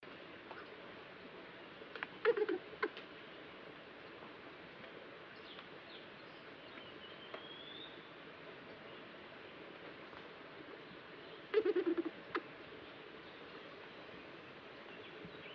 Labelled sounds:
Andean Motmot (Momotus aequatorialis)
- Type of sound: call
- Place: Oxapampa, Pasco, Peru
- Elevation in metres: 2600
- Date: 2015-06-08 07:30
- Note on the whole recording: soft calls